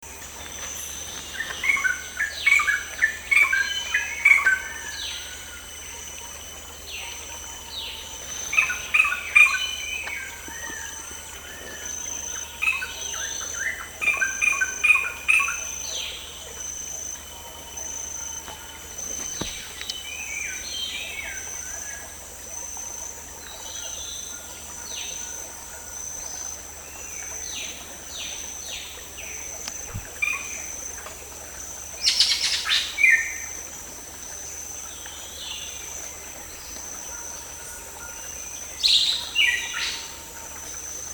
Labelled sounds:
Greater Racket-tailed Drongo (Dicrurus paradiseus)
- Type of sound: song
- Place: Gunung Mulu NP, Sarawak, Borneo, Malaysia
- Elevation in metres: 120
- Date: 2017-12-22 09:30